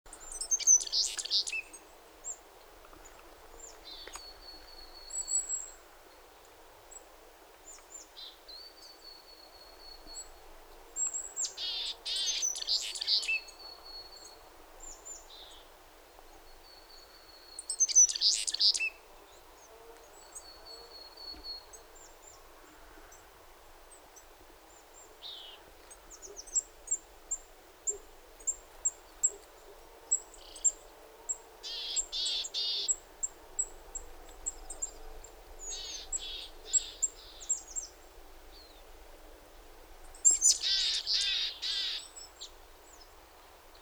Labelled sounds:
Willow Tit (Poecile montanus)
- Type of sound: call, subsong?
- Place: Gmina Lipowiec Kościelny, mławski, mazowieckie, Poland
- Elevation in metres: 150
- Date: 2017-02-13 09:00